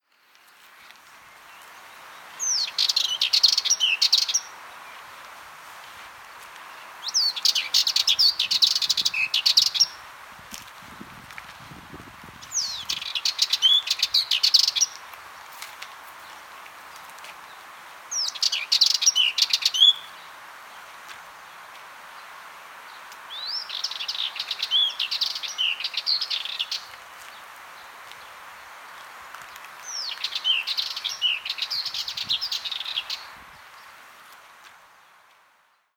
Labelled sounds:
Sardinian Warbler (Curruca melanocephala)
- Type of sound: song
- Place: Lykavittos, Athens, Greece
- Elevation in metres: 220
- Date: 2017-05-06 10:00
- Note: iPhone recording